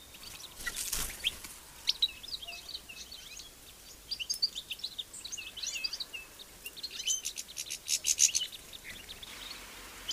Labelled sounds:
European Goldfinch (Carduelis carduelis)